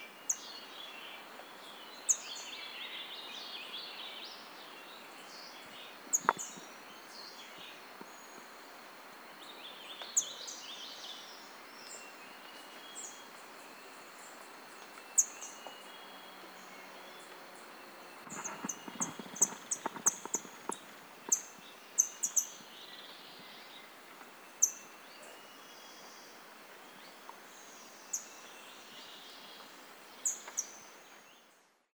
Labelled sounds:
Flame-faced Tanager (Tangara parzudakii)
- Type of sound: call